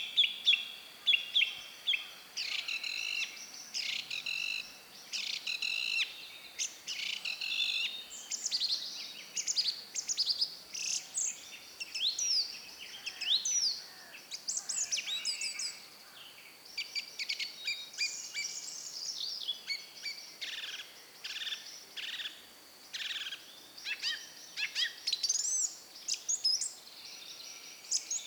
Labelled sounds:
Song Thrush (Turdus philomelos)
- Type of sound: song